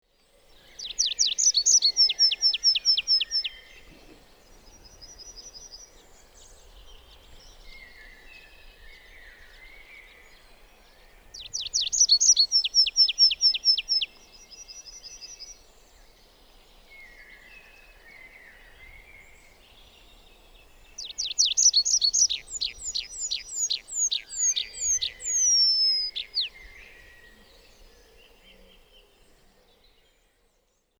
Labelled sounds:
Tree Pipit (Anthus trivialis)
- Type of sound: song
- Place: Blackingstone Rock, Dartmoor, Devon, United Kingdom
- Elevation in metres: 323
- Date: 2012-04-20